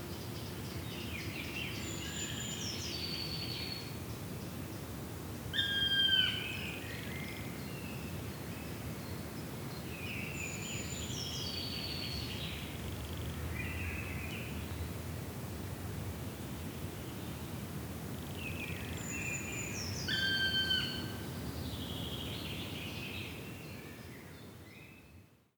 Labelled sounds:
Black Woodpecker (Dryocopus martius)